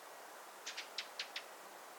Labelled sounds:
Ring Ouzel (Turdus torquatus)
- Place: Arrondissement de la Rochelle (near Saint-Martin-de-Ré), Charente-Maritime, Nouvelle-Aquitaine, France
- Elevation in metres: 10
- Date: 2021-10-13 01:30